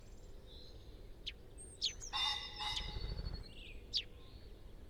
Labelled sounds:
Common Pheasant (Phasianus colchicus)
- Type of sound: call, wing beats
- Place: Ryedale District (near Helperthorpe), North Yorkshire, England, United Kingdom
- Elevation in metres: 80
- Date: 2016-04-24 06:07